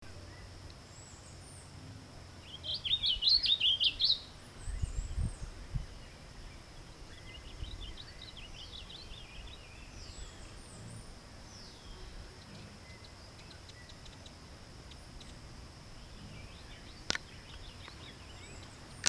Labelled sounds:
Brown-capped Vireo (Vireo leucophrys)
- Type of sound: song
- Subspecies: strenuus
- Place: Aldea las Hojas, Area Protegida Trinacional [Trifinio] Montecristo, Ocotepeque, Honduras
- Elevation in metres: 2000
- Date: 2016-07-12 08:00